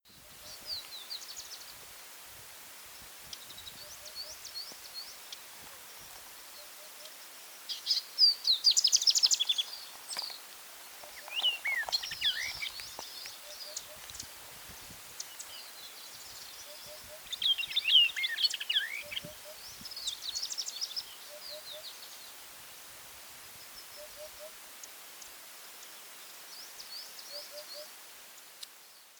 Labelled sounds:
Variable Sunbird (Cinnyris venustus)
- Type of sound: call, song
- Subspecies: albiventris
- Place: Las Geel, Woqooyi Galbeed, Somaliland, Somalia
- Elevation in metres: 1000
- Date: 2014-04-05 10:30